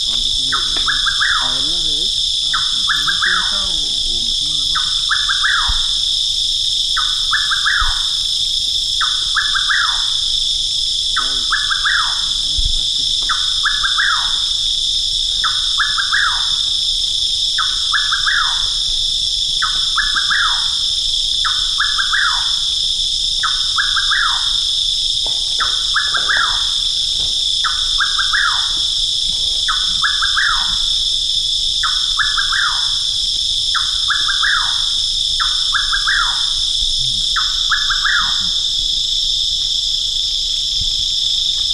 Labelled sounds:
Rufous Nightjar (Antrostomus rufus)
- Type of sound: song